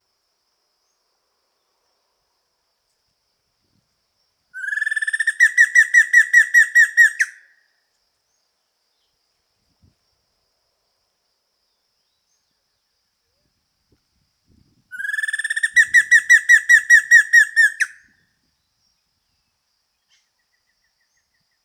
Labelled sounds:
Giant Antshrike (Batara cinerea)
- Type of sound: song
- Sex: male
- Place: State Park Serra do Mar (near São Bernardo do Campo), São Bernardo do Campo, São Paulo, Brazil
- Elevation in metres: 750
- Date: 2018-11-07 10:00